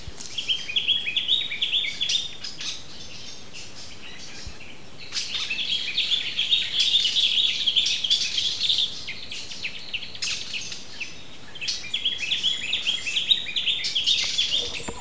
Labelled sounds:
Dark Newtonia (Newtonia amphichroa)
- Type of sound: song
- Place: Andasibe, Perinet, Toamasina, Madagascar
- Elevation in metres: 950
- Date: 2010-12-30 07:30